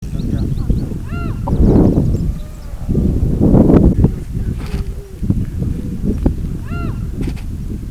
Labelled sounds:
Slaty-backed Gull (Larus schistisagus)
- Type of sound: flight call
- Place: Khasanskiy rayon, Primorskiy kray, Russian Federation
- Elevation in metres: 0
- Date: 2015-05-11 08:00